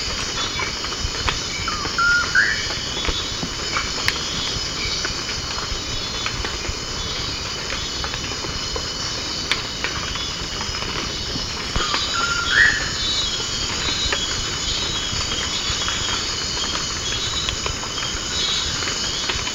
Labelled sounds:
Choco Poorwill (Nyctiphrynus rosenbergi)